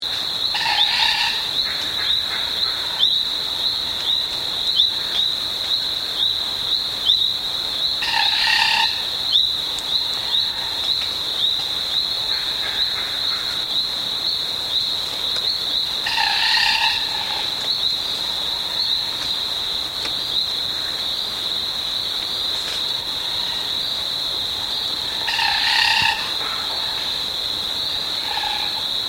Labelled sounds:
African Broadbill (Smithornis capensis)
- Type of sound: Song
- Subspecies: suahelicus
- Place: Nyumbanitu, Udzungwa Mts, Iringa Region, Tanzania
- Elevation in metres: 1660
- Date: 2002-12-13 05:30
- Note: Male in song display. Background species a mammal is heard - a tree hyrax, also amphibians